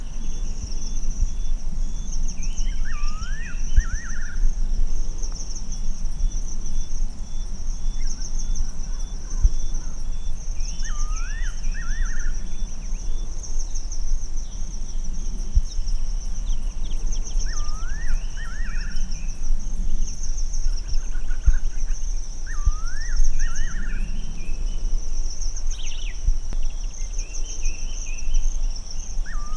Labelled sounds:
Fiery-necked Nightjar (Caprimulgus pectoralis)
- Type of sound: call, song
- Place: Bagamoyo, Pwani Region, Tanzania
- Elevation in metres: 10
- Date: 2014-11-22 05:24